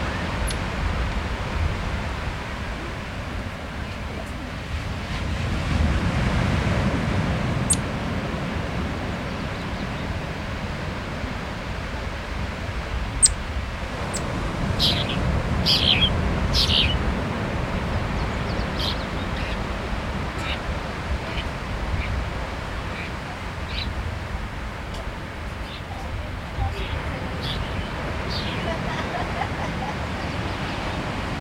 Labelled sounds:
Small Ground Finch (Geospiza fuliginosa)